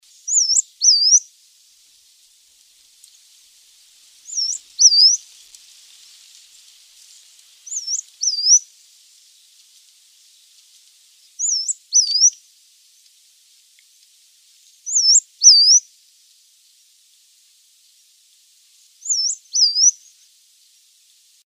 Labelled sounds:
Rufous-backed Inca Finch (Incaspiza personata)
- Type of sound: song
- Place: Huaylas, Ancash Region, Peru
- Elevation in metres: 2800
- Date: 2011-01-12